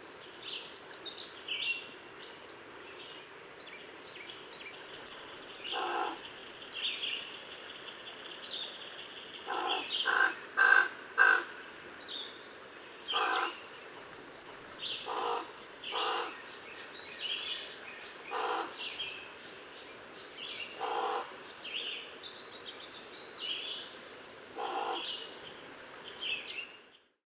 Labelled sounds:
Northern Raven (Corvus corax)